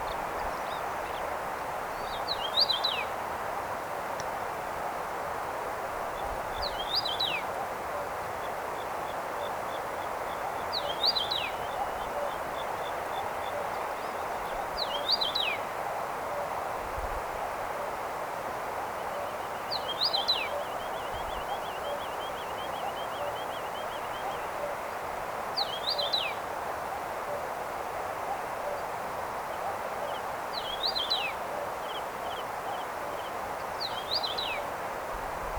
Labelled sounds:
Common Rosefinch (Carpodacus erythrinus)
- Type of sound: song